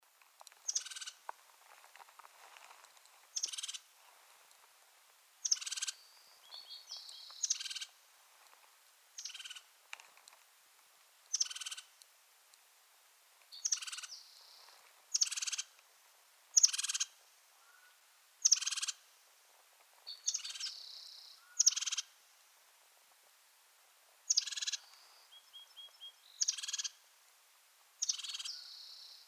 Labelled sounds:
Juniper Titmouse (Baeolophus ridgwayi)
- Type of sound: call, song
- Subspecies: zaleptus
- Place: Hunter Mountain, Death Valley National Park, Inyo County, United States
- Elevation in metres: 2100
- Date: 1997-03-19 09:00
- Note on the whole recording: interval shortened at 0:56; some wind problems